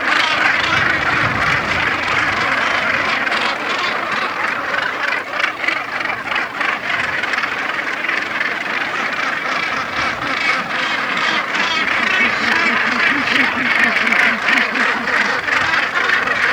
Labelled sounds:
Northern Gannet (Morus bassanus)
- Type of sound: call
- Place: Bempton Cliffs, Flamborough Head, Northumberland, United Kingdom
- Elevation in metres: 40
- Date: 2022-08-23 17:48